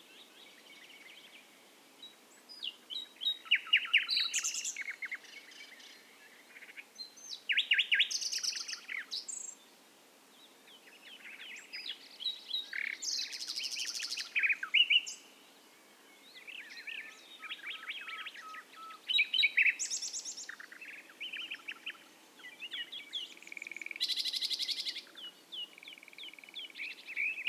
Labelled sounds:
Common Nightingale (Luscinia megarhynchos)
- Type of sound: song